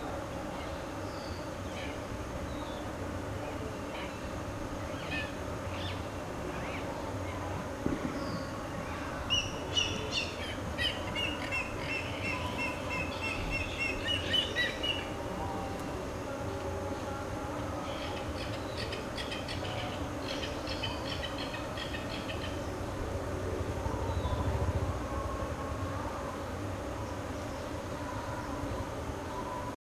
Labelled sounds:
Oriental Pied Hornbill (Anthracoceros albirostris)
- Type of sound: call, song
- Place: Dehradun, Dehradun, Uttarakhand, India
- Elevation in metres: 600
- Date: 2019-04-13 18:00